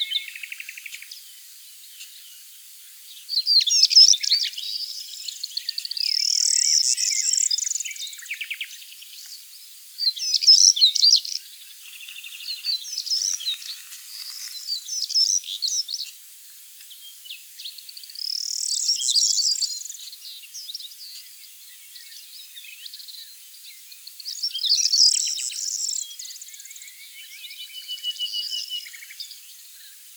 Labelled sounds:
European Stonechat (Saxicola rubicola)
- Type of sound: song